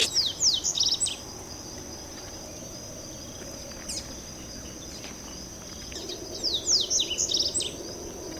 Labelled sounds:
Yellow-bellied Seedeater (Sporophila nigricollis)
- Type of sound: song
- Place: Cto. Campo Alegre, Andalucia, Valle, Colombia
- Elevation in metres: 955
- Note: A male at the border of wetland